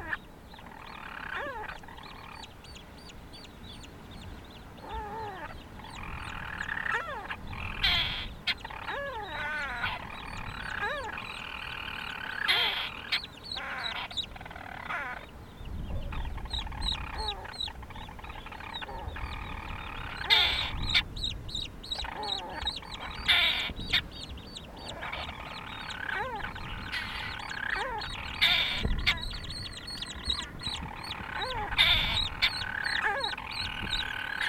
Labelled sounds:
European Storm Petrel (Hydrobates pelagicus)